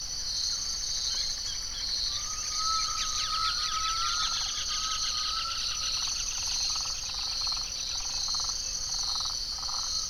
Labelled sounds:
Rusty-backed Spinetail (Cranioleuca vulpina)
- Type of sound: ID certainty 80%. (Archiv. tape 377 side A track 5 seq. B)